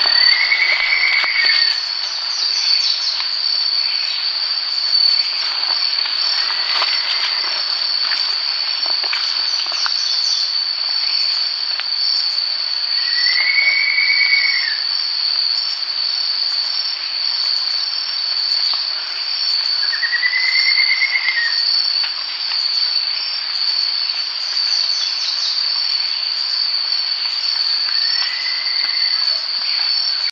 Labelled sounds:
Rusty-breasted Antpitta (Grallaricula ferrugineipectus)
- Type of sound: song